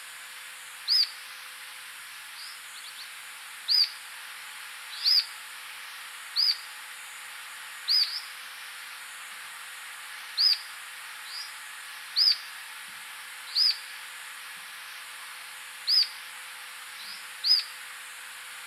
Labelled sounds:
Rough-legged Tyrannulet (Phyllomyias burmeisteri)